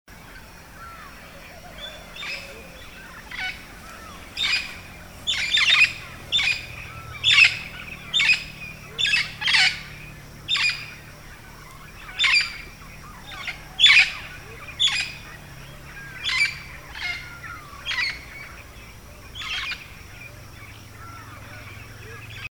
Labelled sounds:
Red-lored Amazon (Amazona autumnalis)
- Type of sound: call
- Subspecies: lilacina
- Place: Santa Elena: Las Balsas 95 m, Ecuador
- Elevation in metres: 95
- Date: 2022-07-10 07:06